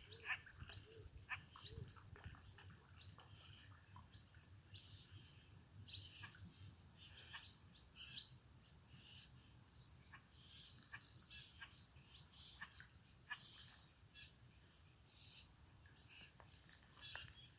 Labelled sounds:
Eurasian Reed Warbler (Acrocephalus scirpaceus)
- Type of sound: begging call